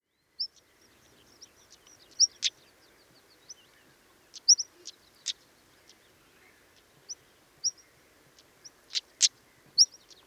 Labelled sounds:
European Stonechat (Saxicola rubicola)
- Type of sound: call
- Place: Mosen, Blåvands Huk, Denmark
- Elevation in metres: 10
- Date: 2020-05-20 15:45